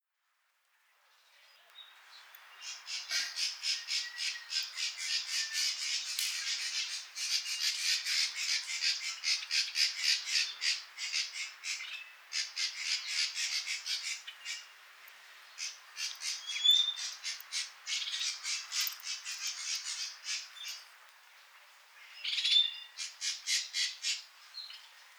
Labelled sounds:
White-crowned Robin-Chat (Cossypha albicapillus)
- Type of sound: call
- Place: Bissau, Bissau, Guinea-Bissau
- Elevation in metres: 30
- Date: 2020-01-13 07:50